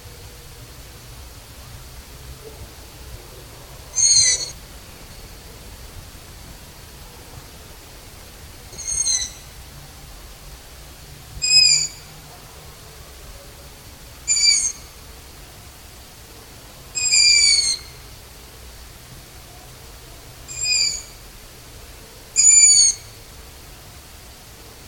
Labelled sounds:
Long-eared Owl (Asio otus)
- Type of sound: begging call